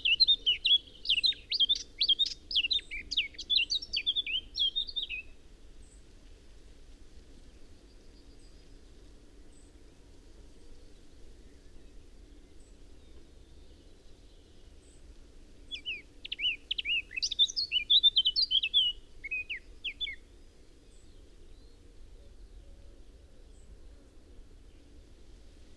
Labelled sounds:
Eurasian Blackcap (Sylvia atricapilla)
- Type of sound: song